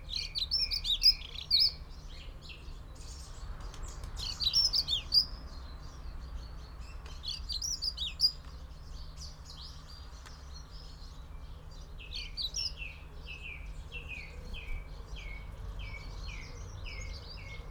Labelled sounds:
Dunnock (Prunella modularis)